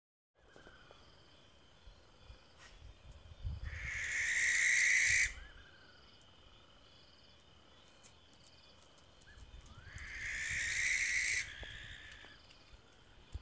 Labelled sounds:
Western Barn Owl (Tyto alba)
- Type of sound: call
- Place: Cullinan, Pretoria, Gauteng, South Africa
- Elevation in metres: 1200
- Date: 2017-04-20 21:00